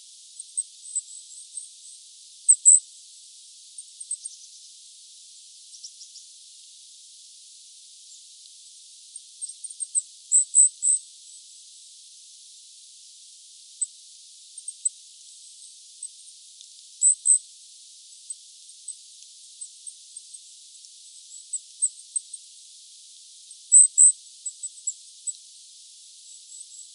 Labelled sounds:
Goldcrest (Regulus regulus)
- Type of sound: call